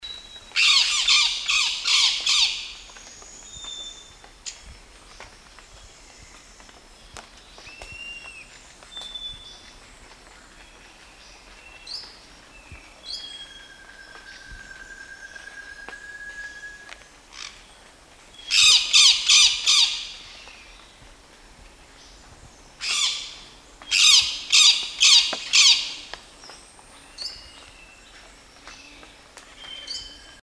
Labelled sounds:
Bronze-winged Parrot (Pionus chalcopterus)
- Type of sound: call
- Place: Finca Cuatro Rios, San Miguel de Los Bancos, Pichincha, Ecuador
- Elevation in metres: 800
- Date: 2000-12-19 08:15
- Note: Perched. Calls from two birds